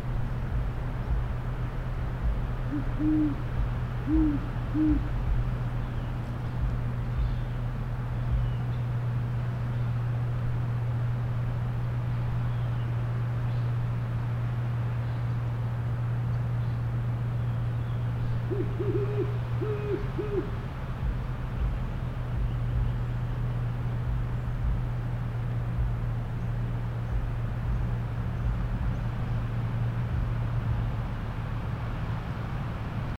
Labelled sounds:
Great Horned Owl (Bubo virginianus)
- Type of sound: song